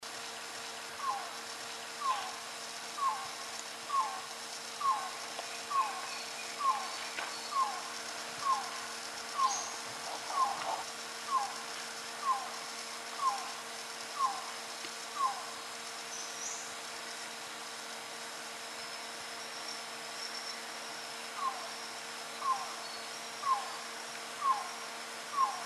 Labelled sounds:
Pearly-breasted Cuckoo (Coccyzus euleri)
- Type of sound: song
- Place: Estação Ecológica de Murici, Murici, Alagoas, Brazil
- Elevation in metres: 600
- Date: 2017-11-03 5:30
- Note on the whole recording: DCB 741-9